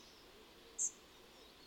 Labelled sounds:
Spotted Flycatcher (Muscicapa striata)
- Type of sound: call
- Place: Hensies, Hainaut, Wallonie, Belgium
- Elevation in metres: 20
- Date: 2020-09-03 09:00
- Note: Telinga Pro 5 + Mixpre 3, +10dB. HP Filter 1000Hz, -6dB